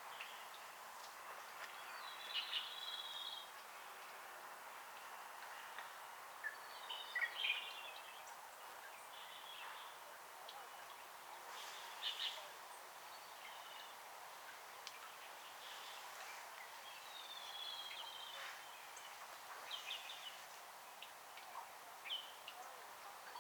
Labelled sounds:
Rufous-tailed Robin (Larvivora sibilans)
- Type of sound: song